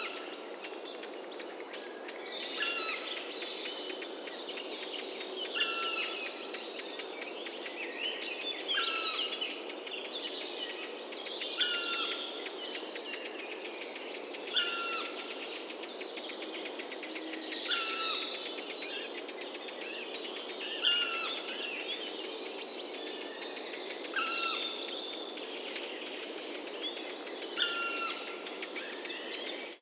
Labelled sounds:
Black Woodpecker (Dryocopus martius)
- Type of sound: call